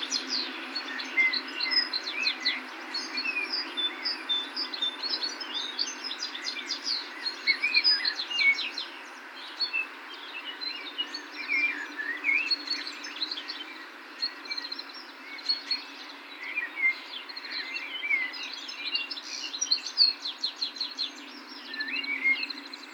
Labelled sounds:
European Goldfinch (Carduelis carduelis)